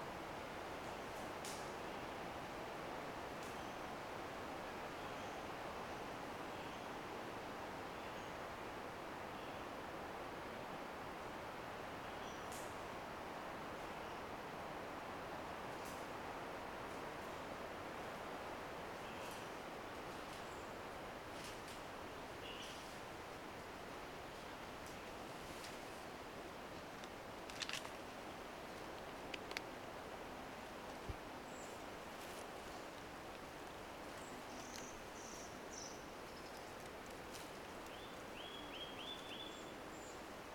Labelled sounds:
Rusty-winged Starling (Aplonis zelandica)
- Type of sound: call